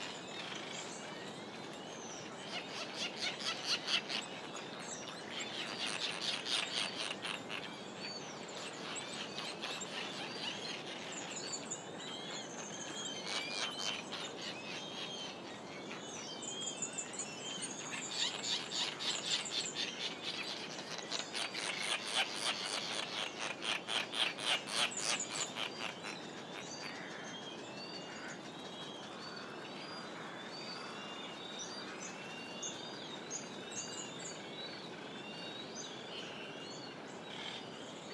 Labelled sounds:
White Tern (Gygis alba)
- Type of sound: call